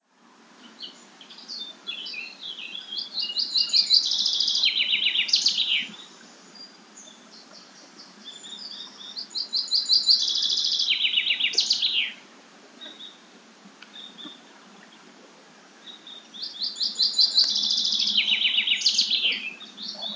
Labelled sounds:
Common Chaffinch (Fringilla coelebs)
- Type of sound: song
- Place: Meximieux, Ain, Auvergne-Rhône-Alpes, France
- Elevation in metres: 220
- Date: 2016-06-26 11:00
- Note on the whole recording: Recorded using mobile phone in AAC format and converted to MP3 using Audacity for editing. Highpass filter 200 hz. Recorded in a small wood next to a lake